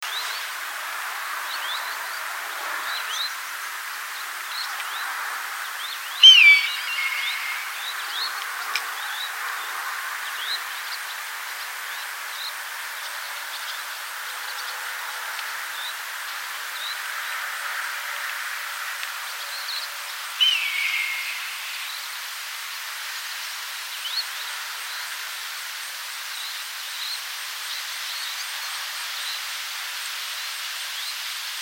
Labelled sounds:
Red-tailed Hawk (Buteo jamaicensis)
- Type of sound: call
- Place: Smith Bybee Wetlands, North Portland, Multnomah County, Oregon, United States
- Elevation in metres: 0
- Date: 2019-08-22 15:40